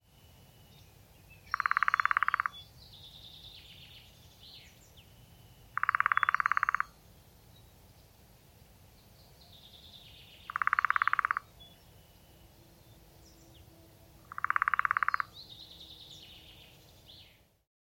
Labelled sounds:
Lesser Spotted Woodpecker (Dryobates minor)
- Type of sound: drumming
- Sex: male
- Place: Parc Hosingen, Diekirch, Luxembourg
- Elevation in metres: 460
- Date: 2023-03-27 08:30
- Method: in the hand